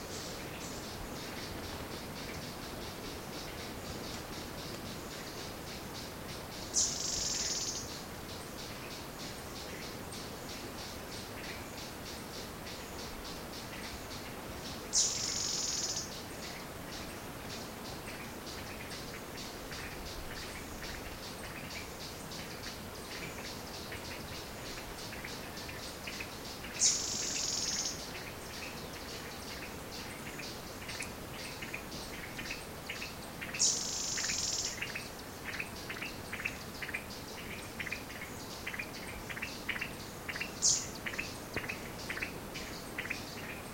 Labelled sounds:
Cinnamon Flycatcher (Pyrrhomyias cinnamomeus)
- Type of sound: song